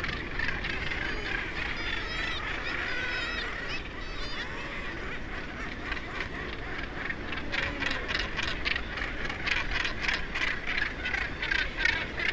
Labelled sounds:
Northern Gannet (Morus bassanus)